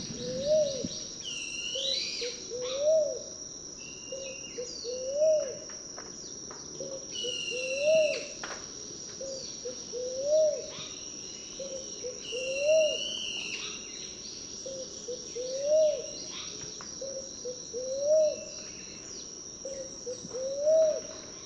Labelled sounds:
Philippine Cuckoo-Dove (Macropygia tenuirostris)
- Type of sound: song
- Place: Orchid Island, Taiwan
- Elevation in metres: 60
- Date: 2020-04-21 07:00
- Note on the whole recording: Singal bird called from a patch of forest